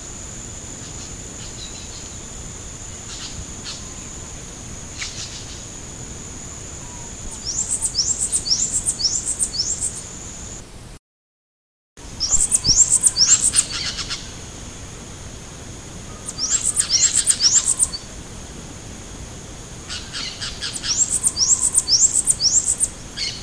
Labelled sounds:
Bananaquit (Coereba flaveola)